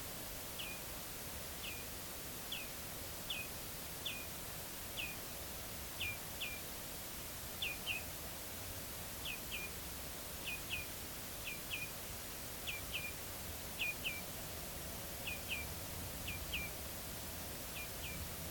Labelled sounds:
Common Greenshank (Tringa nebularia)
- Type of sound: nocturnal flight call
- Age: adult
- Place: Thistle Cottage (near Sandwick), Shetland Islands, Scotland, United Kingdom
- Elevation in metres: 50
- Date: 2021-05-08 01:02
- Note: Nocturnal flight recording session